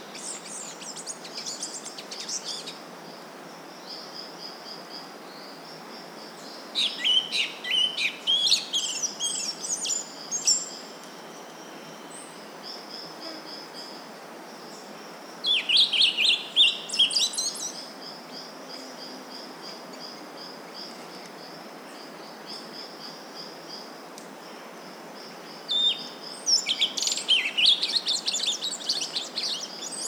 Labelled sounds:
Yellow-legged Thrush (Turdus flavipes)
- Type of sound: song